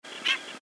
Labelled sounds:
Trumpeter Finch (Bucanetes githagineus)
- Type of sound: flight call
- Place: Barr al Hikman, Oman
- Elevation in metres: 0
- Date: 2012-11-09 08:20